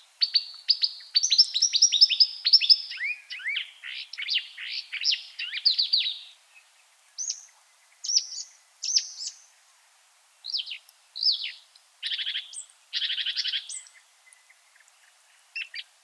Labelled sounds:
Marsh Warbler (Acrocephalus palustris)
- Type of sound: song